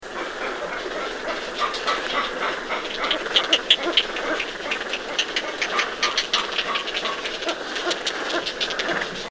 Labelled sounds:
Agami Heron (Agamia agami)
- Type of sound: call
- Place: Cocococha, Explorer's Inn, Madre de Dios, Peru
- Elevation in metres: 150
- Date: 2011-04-10 11:00